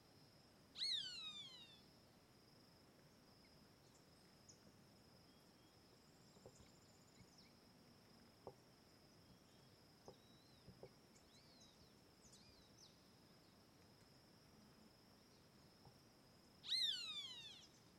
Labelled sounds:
Roadside Hawk (Rupornis magnirostris)
- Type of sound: song
- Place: Agrado, Huila, Colombia
- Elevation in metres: 750
- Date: 2015-07-23 14:00